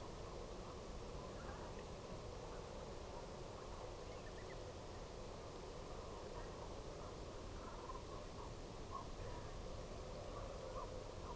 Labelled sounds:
Eurasian Wigeon (Mareca penelope)
- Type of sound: call